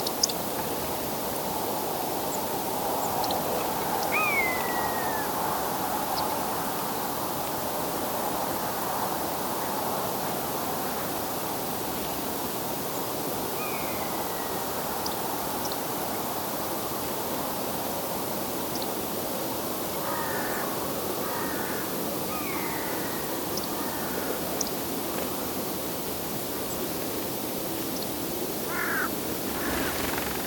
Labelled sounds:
Common Buzzard (Buteo buteo)
- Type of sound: call